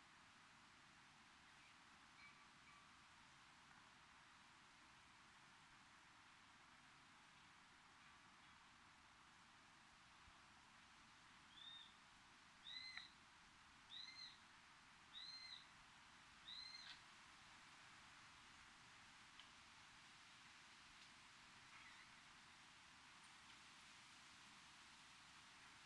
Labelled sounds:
Eurasian Sparrowhawk (Accipiter nisus)
- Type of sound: begging call